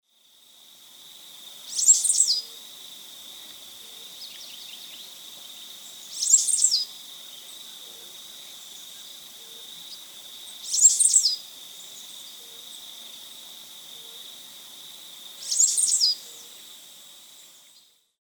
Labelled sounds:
Dull-colored Grassquit (Asemospiza obscura)
- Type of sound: song
- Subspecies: pauper
- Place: Zamora-Chinchipe: Tapichalaca-Zumba road, Ecuador
- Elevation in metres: 1100